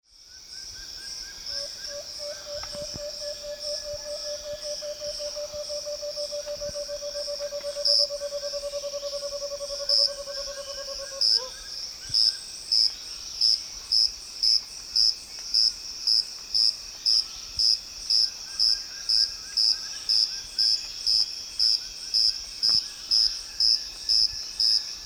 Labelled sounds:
Striated Antthrush (Chamaeza nobilis)
- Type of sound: song
- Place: Amazon Manu Lodge, Madre de Dios, Peru
- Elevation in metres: 260
- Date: 2011-10-11 6:13
- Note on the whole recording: On ground or large log in terra firme